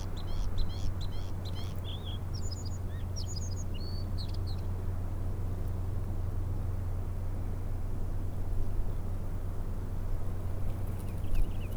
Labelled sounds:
Bluethroat (Luscinia svecica)
- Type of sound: song